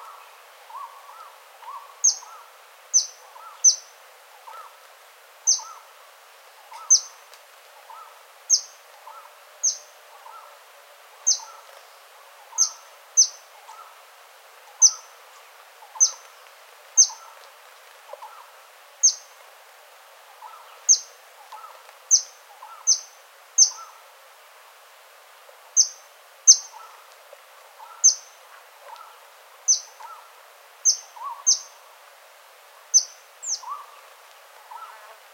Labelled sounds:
Yellow-bellied Fantail (Chelidorhynx hypoxanthus)
- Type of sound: call